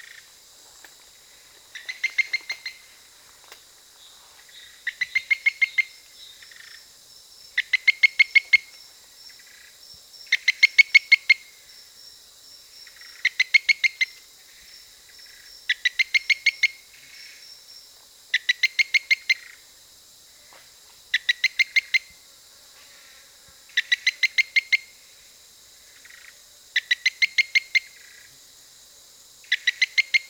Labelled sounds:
White-eyed Tody-Tyrant (Hemitriccus zosterops)
- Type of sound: call?